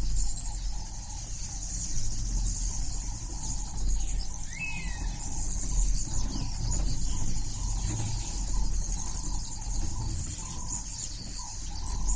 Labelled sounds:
African Harrier-Hawk (Polyboroides typus)
- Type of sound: call